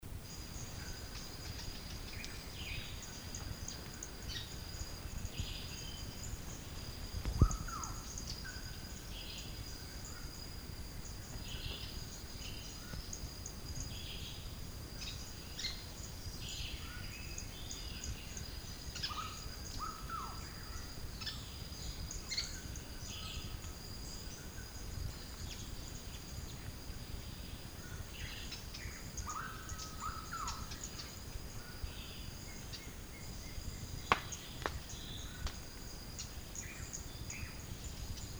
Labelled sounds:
Oustalet's Tyrannulet (Phylloscartes oustaleti)
- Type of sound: call, song
- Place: Serra do Mar State Park. Santa Virgínia, Brazil
- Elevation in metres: 900
- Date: 1998-01-02 09:30